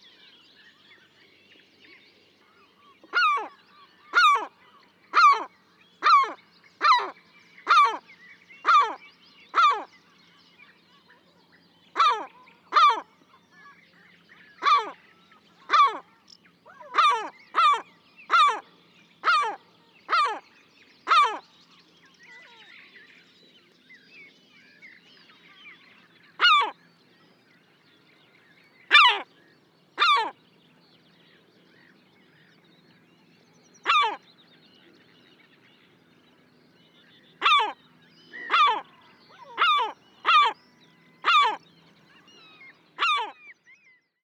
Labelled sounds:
European Herring Gull (Larus argentatus)
- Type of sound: alarm call